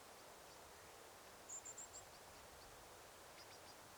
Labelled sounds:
Goldcrest (Regulus regulus)
- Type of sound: flight call
- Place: Armorique Natural Regional Park (near Ouessant), Finistère, Bretagne, France
- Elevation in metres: 30
- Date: 2018-10-30 09:00